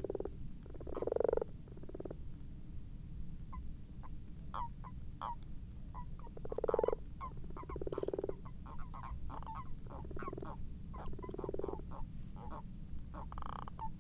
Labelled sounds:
Common Toad (Bufo bufo)
- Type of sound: advertisement call